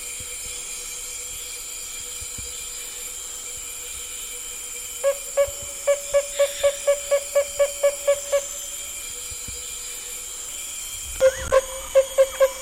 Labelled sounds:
Red-crowned Barbet (Psilopogon rafflesii)
- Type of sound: song